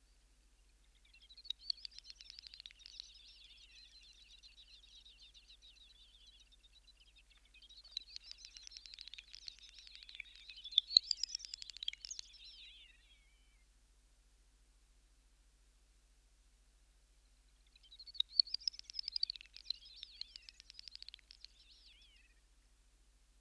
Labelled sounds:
Great Snipe (Gallinago media)